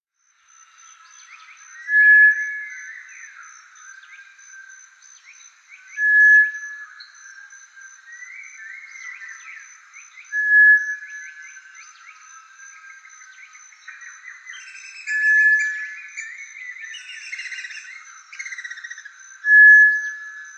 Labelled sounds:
Cinereous Tinamou (Crypturellus cinereus)
- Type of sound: song
- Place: Pantiacolla Lodge, Madre de Dios, Peru
- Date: 2009-07-29 07:30
- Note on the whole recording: ID certainty 100%. (Archiv. tape 546 side A track 56 seq. A)